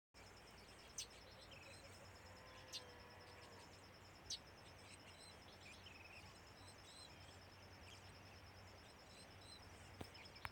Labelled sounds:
Black Bishop (Euplectes gierowii)
- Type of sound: call
- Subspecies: friederichseni
- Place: oljoro arusha, Tanzania
- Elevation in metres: 1000
- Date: 2020-02-14 09:32